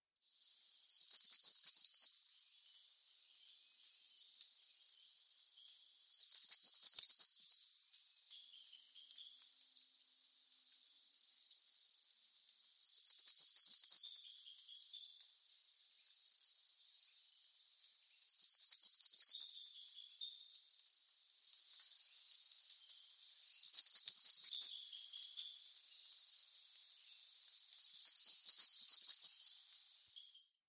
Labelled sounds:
Orange-billed Sparrow (Arremon aurantiirostris)
- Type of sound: song
- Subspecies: santarosae
- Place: Piñas, El Oro 850 -, Ecuador
- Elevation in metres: 950
- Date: 1993-12-22